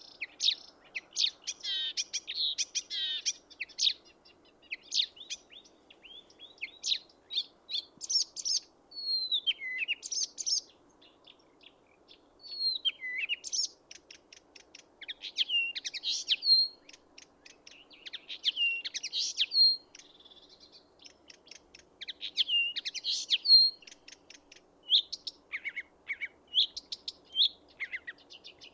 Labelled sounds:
Blyth's Reed Warbler (Acrocephalus dumetorum)
- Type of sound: song